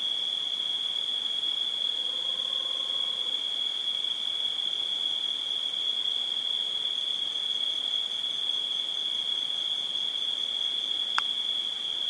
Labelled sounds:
West Peruvian Screech Owl (Megascops roboratus)
- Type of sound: song